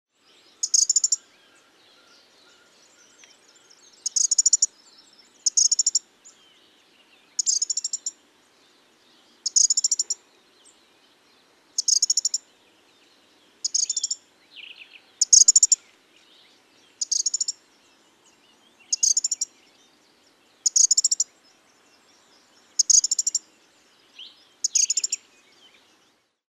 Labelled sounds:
African Dusky Flycatcher (Muscicapa adusta)
- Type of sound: call
- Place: Kirstenbosch Botanical Garden, Cape Town, Western Cape, South Africa
- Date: 2017-10-02 08:00